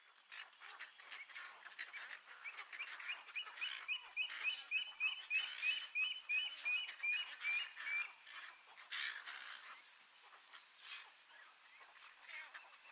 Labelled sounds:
Senegal Thick-knee (Burhinus senegalensis)
- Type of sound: call
- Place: Simal, Fatick, Senegal
- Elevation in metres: 5
- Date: 2016-01-01 19:00
- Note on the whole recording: Two-three birds calling at dusk. Background noise is from Cattle Egrets at night roost